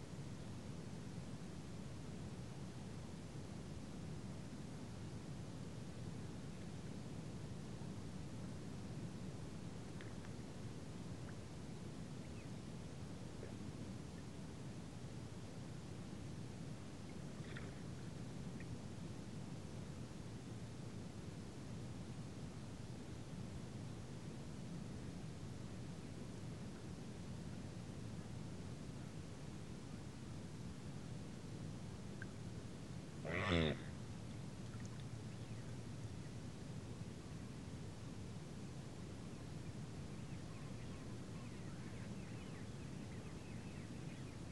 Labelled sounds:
Mute Swan (Cygnus olor)
- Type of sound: grunts